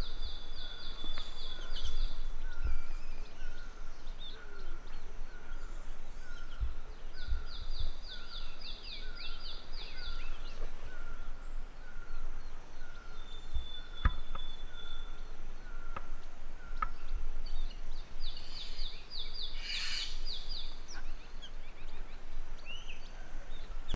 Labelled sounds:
White-throated Laughingthrush (Pterorhinus albogularis)
- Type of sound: call